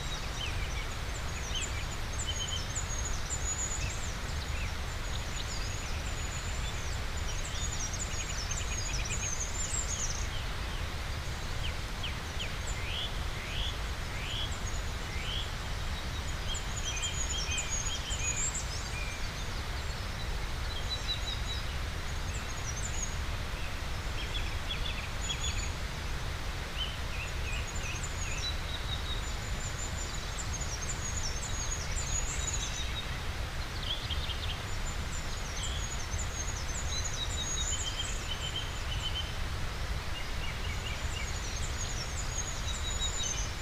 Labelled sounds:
Goldcrest (Regulus regulus)
- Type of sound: song